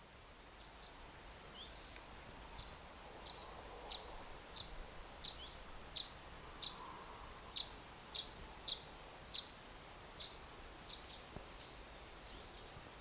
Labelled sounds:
Red Crossbill (Loxia curvirostra)
- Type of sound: call, flight call
- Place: The Hurtwood, Surrey, England, United Kingdom
- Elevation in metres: 180
- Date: 2020-08-20 06:30